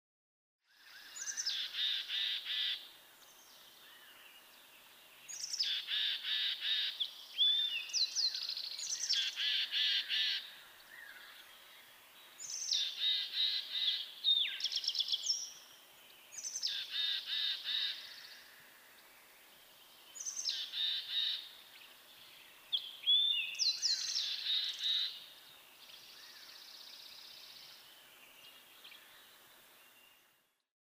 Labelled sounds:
Mountain Chickadee (Poecile gambeli)
- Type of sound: call
- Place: Mono Lake, south end, California, United States
- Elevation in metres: 2000
- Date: 2013-05-15 06:24